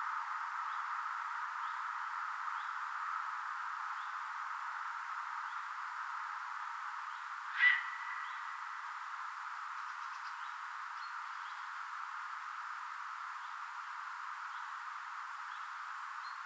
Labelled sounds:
Grey Heron (Ardea cinerea)
- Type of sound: flight call